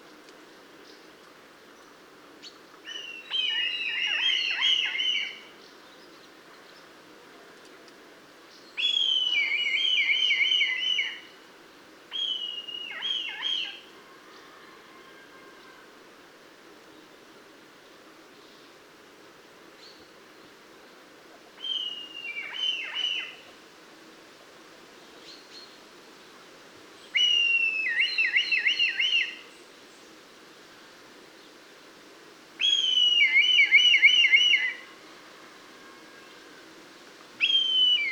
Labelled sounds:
Red Kite (Milvus milvus)
- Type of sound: begging call